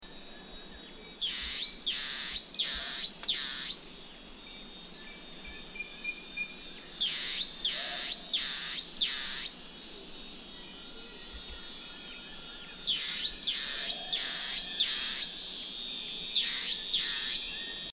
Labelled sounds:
Common Scale-backed Antbird (Willisornis poecilinotus)
- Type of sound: call
- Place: Saracá Taquera National Forest, State of Pará, Brazil
- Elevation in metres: 170
- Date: 2020-10-26 10:00